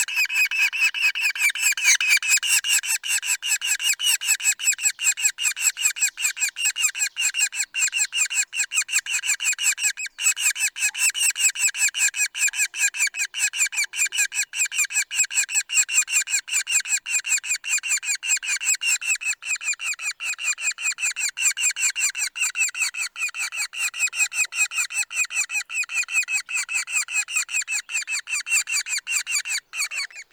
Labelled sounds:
Red-naped Sapsucker (Sphyrapicus nuchalis)
- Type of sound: begging call